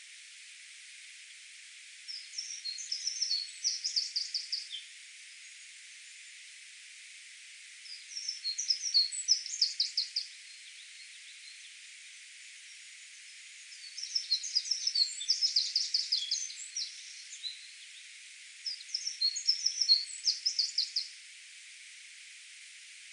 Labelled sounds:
Eurasian Wren (Troglodytes troglodytes)
- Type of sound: song